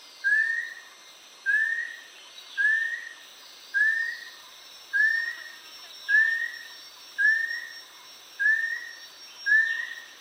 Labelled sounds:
Rufous-collared Kingfisher (Actenoides concretus)
- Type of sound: song